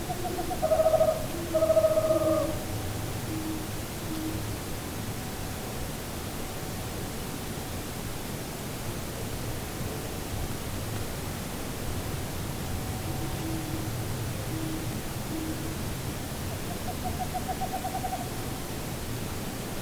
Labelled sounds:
Western Screech Owl (Megascops kennicottii)
- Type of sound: call